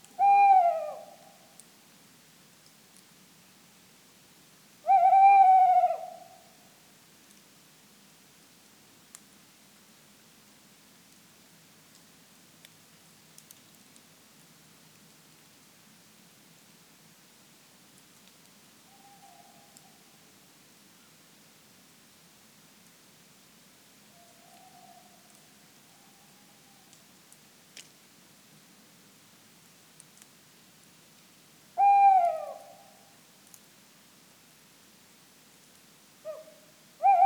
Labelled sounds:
Tawny Owl (Strix aluco)
- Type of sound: song